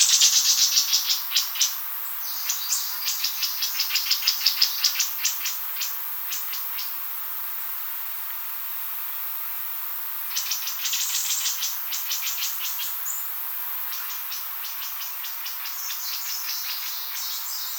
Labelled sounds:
Eurasian Nuthatch (Sitta europaea)
- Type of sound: alarm call, call
- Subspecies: caucasica
- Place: Mtskheta-Mtianeti, Georgia
- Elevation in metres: 900
- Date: 2019-06-06 09:00